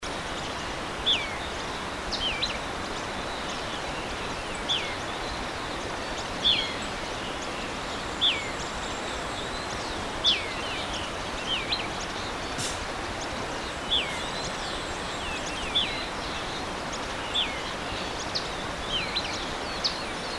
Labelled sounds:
Euler's Flycatcher (Lathrotriccus euleri)
- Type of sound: dawnsong
- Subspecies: argentinus
- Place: La Rioja: Intihuasi, 3.4 km NW El Cantadero, Serranía de Velasco, Argentina
- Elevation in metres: 1130
- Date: 2019-10-30 06:10